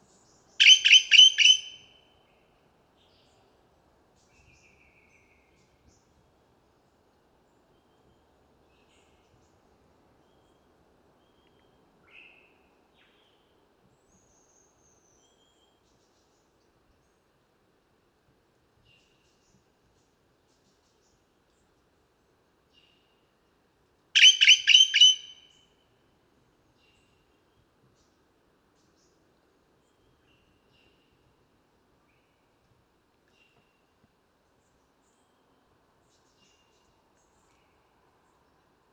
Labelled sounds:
Grey Currawong (Strepera versicolor)
- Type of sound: call